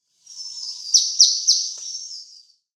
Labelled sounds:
Purple-naped Sunbird (Kurochkinegramma hypogrammicum)
- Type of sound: call
- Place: Lower Kinabatangan River, Sabah, Borneo, Malaysia
- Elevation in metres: 20
- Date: 2015-07-22 09:30
- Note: Three note high-pitched call. Recorded in secondary rainforest